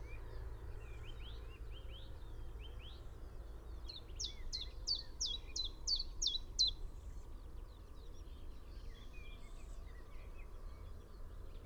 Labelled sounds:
Common Chiffchaff (Phylloscopus collybita)
- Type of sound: song